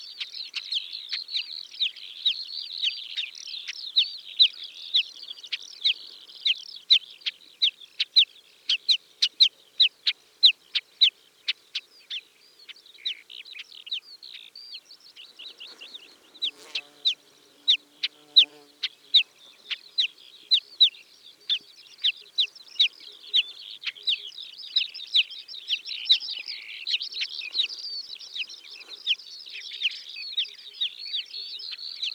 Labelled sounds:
Isabelline Wheatear (Oenanthe isabellina)
- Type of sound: call
- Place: Selenga river delta, Buryatiya Republits, Russian Federation
- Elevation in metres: 460
- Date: 2019-06-23 05:00